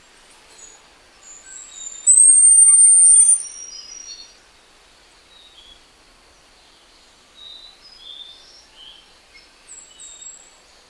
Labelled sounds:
Timor Stubtail (Urosphena subulata)
- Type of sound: song